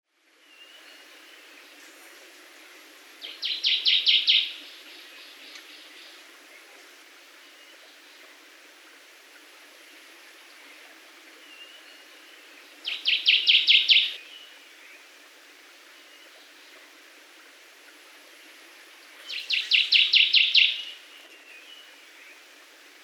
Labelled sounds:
Evergreen Forest Warbler (Bradypterus lopezi)
- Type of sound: song
- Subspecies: mariae
- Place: Ndundulu, Udzungwa Mts, Iringa Region, Tanzania
- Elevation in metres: 1800
- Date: 2011-10-28 17:32
- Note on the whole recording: Bird unseen while singing from cover near a small stream